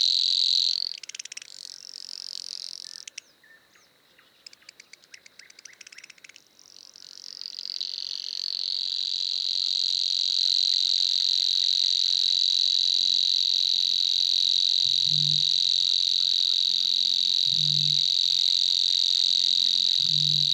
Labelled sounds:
Savi's Warbler (Locustella luscinioides)
- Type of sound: song